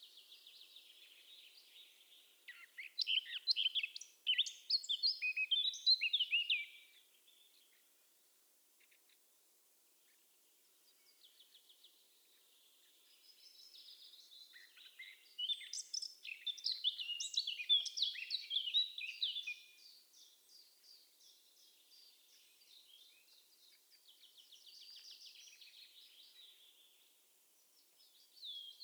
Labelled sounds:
Eurasian Blackcap (Sylvia atricapilla)
- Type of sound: song